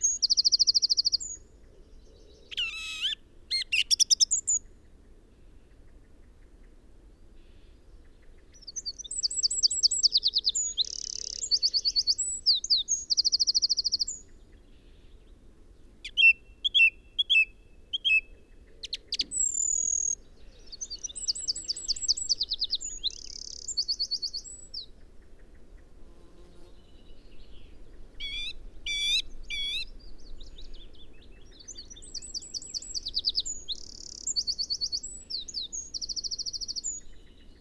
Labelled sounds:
Song Thrush (Turdus philomelos)
- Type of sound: song